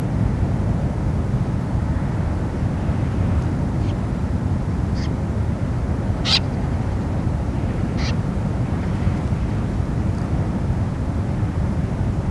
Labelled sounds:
Common Snipe (Gallinago gallinago)
- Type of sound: nocturnal flight call
- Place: Tory Island, County Donegal, County Donegal, Ireland
- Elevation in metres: 10
- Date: 2021-09-29 03:00